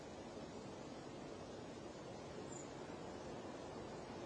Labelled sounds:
Common Blackbird (Turdus merula)
- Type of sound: nocturnal flight call
- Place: Lekkerkerk, Nederlek, Zuid-Holland, Netherlands
- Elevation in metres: -2
- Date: 2019-10-31 05:00